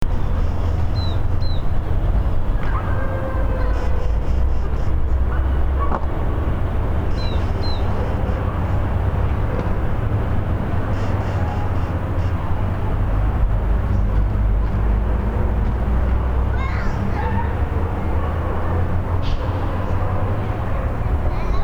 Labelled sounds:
Southern Beardless Tyrannulet (Camptostoma obsoletum)
- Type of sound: call
- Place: San Antonio (near Quito), Distrito Metropolitano de Quito, Pichincha, Ecuador
- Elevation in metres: 2400
- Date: 2021-02-04 17:13